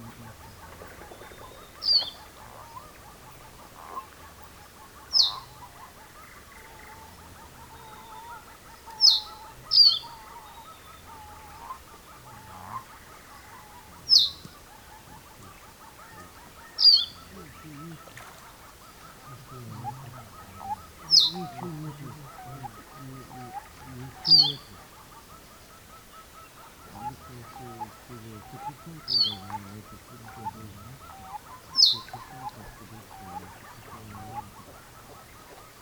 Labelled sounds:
Common Reed Bunting (Emberiza schoeniclus)